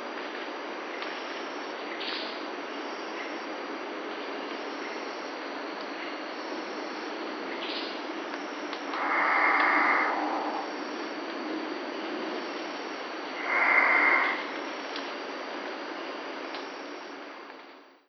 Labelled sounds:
Capuchinbird (Perissocephalus tricolor)
- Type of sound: call